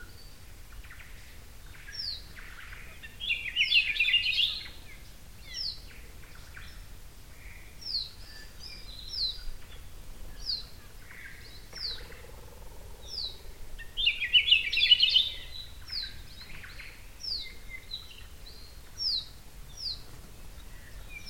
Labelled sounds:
Hawaii Akepa (Loxops coccineus)